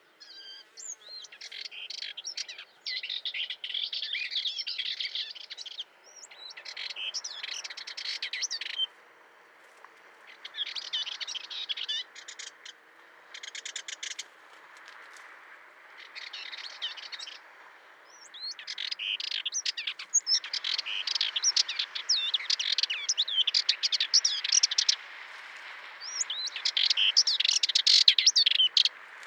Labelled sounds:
Sardinian Warbler (Curruca melanocephala)
- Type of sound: song
- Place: Rogliano, Haute-Corse, Corse, France
- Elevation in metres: 0
- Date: 2019-04-13 07:00